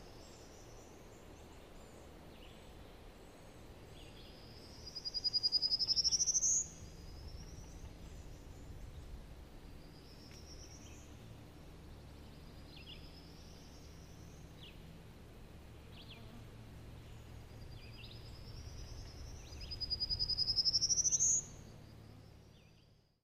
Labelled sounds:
Prairie Warbler (Setophaga discolor)
- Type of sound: song